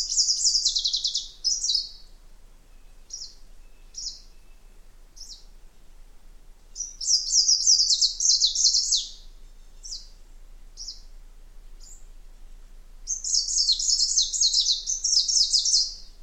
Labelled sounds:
Greenish Warbler (Phylloscopus trochiloides)
- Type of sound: song